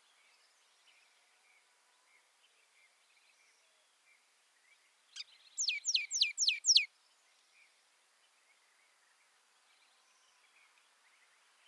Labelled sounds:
Canyon Towhee (Melozone fusca)
- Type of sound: song